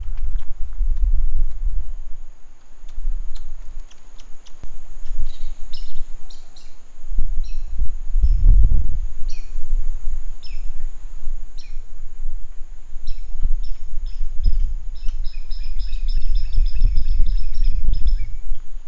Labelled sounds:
Groove-billed Ani (Crotophaga sulcirostris)
- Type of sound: song
- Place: Santa Fé, Provincia de Veraguas, Panama
- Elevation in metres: 600
- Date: 2019-02-22 16:37